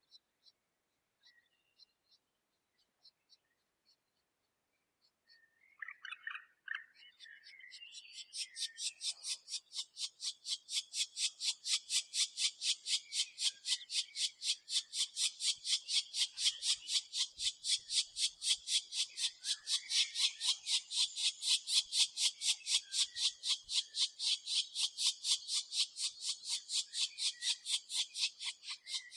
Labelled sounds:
Black Woodpecker (Dryocopus martius)